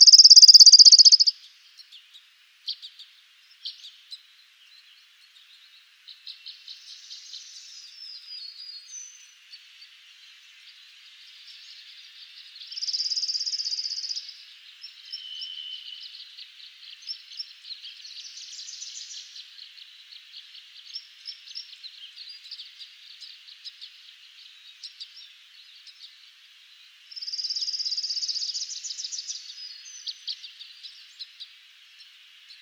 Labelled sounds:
Orange-crowned Warbler (Leiothlypis celata)
- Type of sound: song